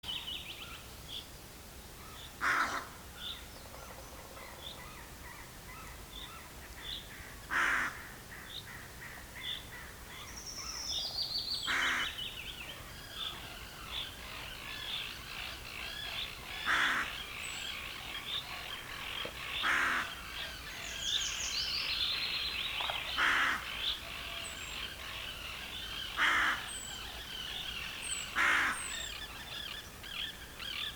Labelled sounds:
Hooded Crow (Corvus cornix)
- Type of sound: call
- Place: Gornomariyskiy Rayon, Mari El Republic, Russian Federation
- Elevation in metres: 60
- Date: 2018-05-12 05:30